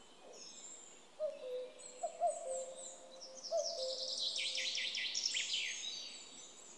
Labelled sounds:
Common Cuckoo (Cuculus canorus)
- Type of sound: song
- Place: Stolowe Mts. NP, Kudowa-Zdrój, kłodzki, Województwo dolnośląskie, Poland
- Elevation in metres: 750
- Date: 2022-06-26 07:40